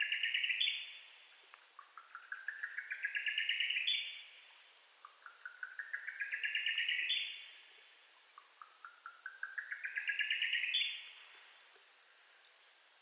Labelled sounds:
Buff-collared Nightjar (Antrostomus ridgwayi)
- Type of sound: song